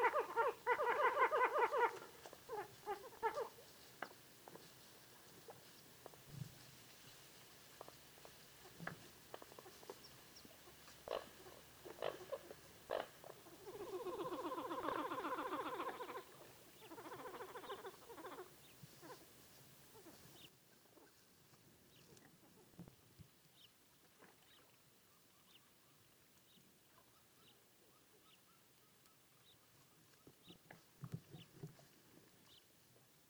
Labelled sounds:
Pied-billed Grebe (Podilymbus podiceps)